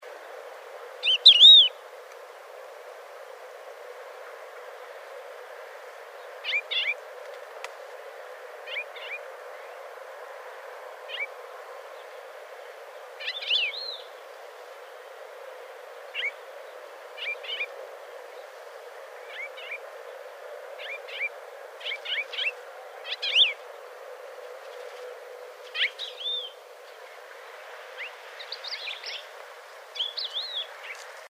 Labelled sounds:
Thekla's Lark (Galerida theklae)
- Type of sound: call
- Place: Caleta Cigonya, Menorca, Illes Balears, Spain
- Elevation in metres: 20
- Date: 2012-07-27 7:19